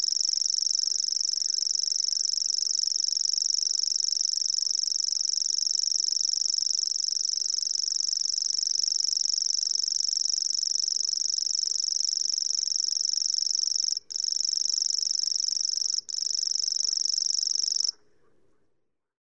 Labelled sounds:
Common Grasshopper Warbler (Locustella naevia)
- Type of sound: song